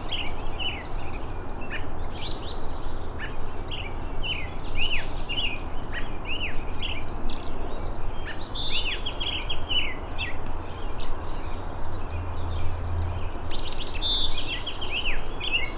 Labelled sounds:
American Robin (Turdus migratorius)
- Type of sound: Recorded on a Marantz PMD661 recorder using a Sennheiser ME66 microphone. playback-used:no